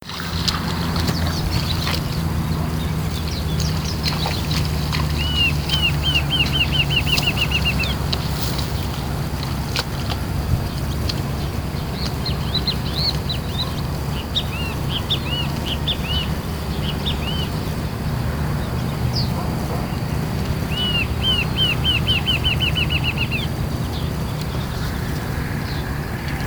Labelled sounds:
Rufous-capped Antshrike (Thamnophilus ruficapillus)
- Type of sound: song
- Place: Posadas, Capital, Misiónes, Argentina
- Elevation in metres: 90
- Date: 2015-06-13 09:30
- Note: Individuo macho vocalizando de manera espontánea al costado del sendero peatonal de la costa del Arroyo Antonica a pocos metros de su desembocadura en el Río Paraná. El individuo estaba acompañado de la hembra, esta no se exponía permaneciendo en la parte mas baja de los arbustos a escasos centímetros del suelo